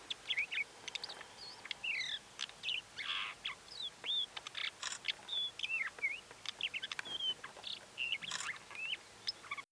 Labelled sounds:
Anteater Chat (Myrmecocichla aethiops)
- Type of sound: song
- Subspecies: cryptoleuca
- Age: adult
- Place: Lake Nakuru National Park, Nakuru County, Kenya
- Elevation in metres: 1800
- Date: 2019-11-28 08:18
- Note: Bird singing on bank on the side of the road. Recording extracted from camera video. Amplified and high pass filter applied using Audacity